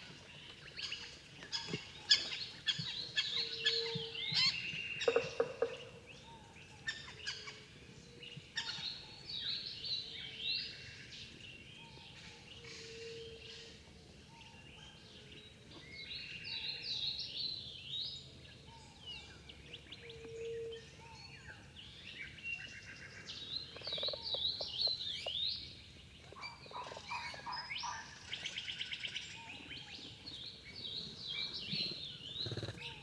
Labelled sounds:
Pale-billed Woodpecker (Campephilus guatemalensis)
- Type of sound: drumming